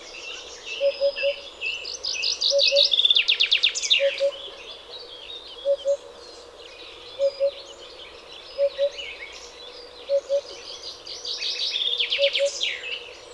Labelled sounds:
Eurasian Hoopoe (Upupa epops)
- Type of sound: song